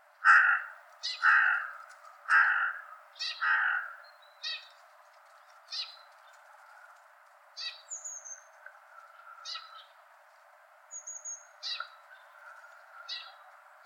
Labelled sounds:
Carrion Crow (Corvus corone)
- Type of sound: call